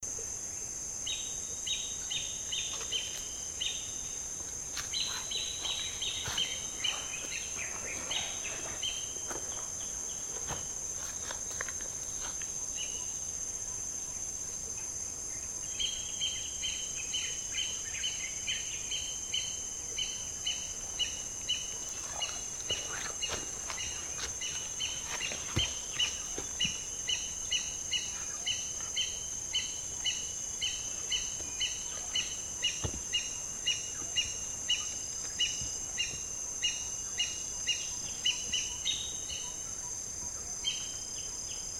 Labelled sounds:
Crowned Hornbill (Lophoceros alboterminatus)
- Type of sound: call
- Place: Bwindi Impenetrable National Park, Kabale, Western Region, Uganda
- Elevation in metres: 2300
- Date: 2020-03-04 14:00